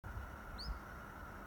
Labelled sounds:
Common Chiffchaff (Phylloscopus collybita)
- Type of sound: call
- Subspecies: tristis
- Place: Välen nature reserv, Gothenburg Municipality, Västra Götalands län, Sweden
- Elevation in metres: 0
- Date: 2018-09-28 17:30
- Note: I didn't have binoculars with, so only heard it. And saw that it was chiffchaff-type. Only manage to record one call well. It called constantly like this for like 50 times, but I only managed to get close this once